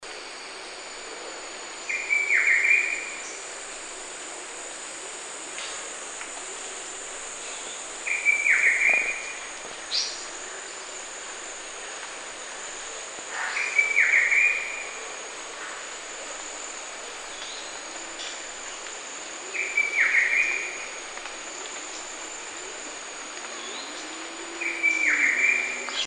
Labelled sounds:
Streak-headed Honeyeater (Pycnopygius stictocephalus)
- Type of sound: song
- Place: Kwatu Lodge (clearing location), Ketu River (Elevala River tributary), Western Province, Papua New Guinea
- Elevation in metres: 40
- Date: 2015-07-25 16:51